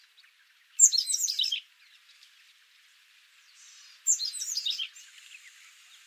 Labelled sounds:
Black-faced Grassquit (Melanospiza bicolor)
- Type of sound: song
- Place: Riohacha, La Guajira, Colombia
- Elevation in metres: 0
- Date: 2016-12-11 09:00